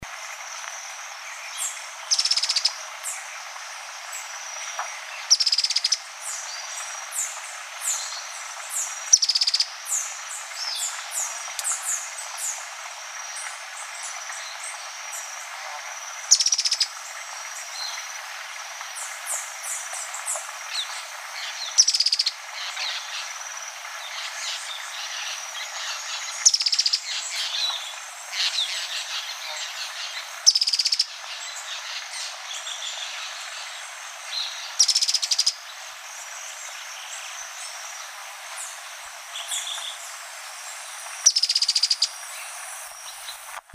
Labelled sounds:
Streak-capped Antwren (Terenura maculata)
- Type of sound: call
- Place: Folha Seca, Ubatuba, São Paulo, Brazil
- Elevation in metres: 120
- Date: 2012-01-06 09:30